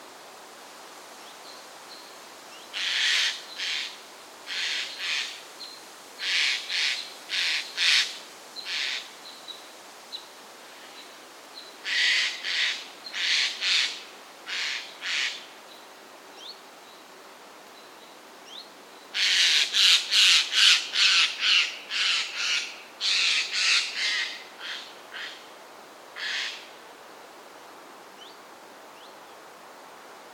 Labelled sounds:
Eurasian Jay (Garrulus glandarius)
- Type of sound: alarm call
- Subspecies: glandarius
- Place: Tjörnedalaskogen, Baskemölla, Simrishamn Municipality, Skåne County, Sweden
- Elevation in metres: 40
- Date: 2022-10-05 10:00
- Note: The recording was made in a forest with many different trees like pine, spruce, oak and birch. The bird was flying between different treetops, intensivly screaming. before if flew away. Other species, Red Crossbill 0:09 and Common Chiffchaff 0:16